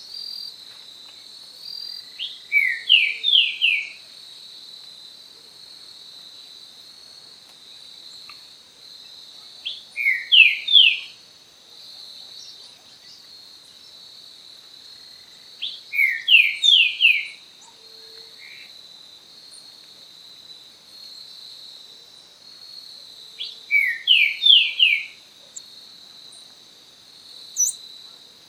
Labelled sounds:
Green-winged Saltator (Saltator similis)
- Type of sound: song